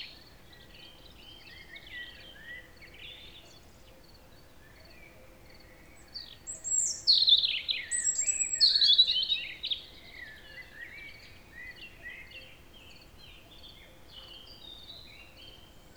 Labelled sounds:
European Robin (Erithacus rubecula)
- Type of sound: song